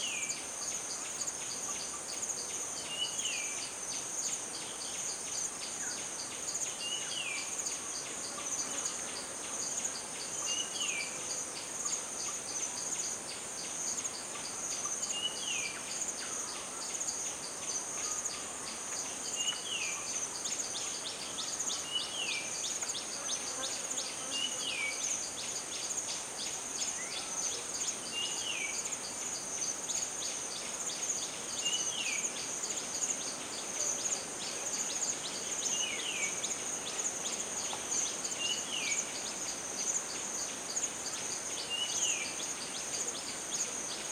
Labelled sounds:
Puff-throated Babbler (Pellorneum ruficeps)
- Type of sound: call